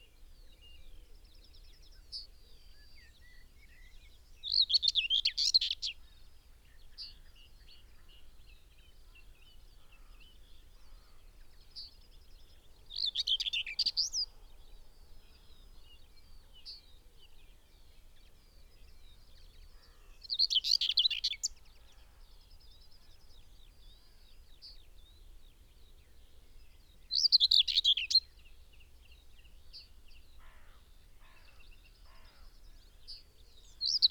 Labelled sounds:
Common Whitethroat (Curruca communis)
- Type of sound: song